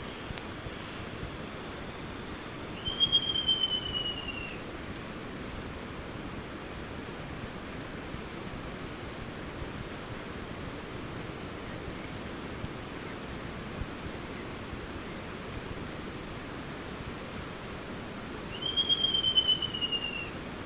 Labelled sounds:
Slaty-crowned Antpitta (Grallaricula nana)
- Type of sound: song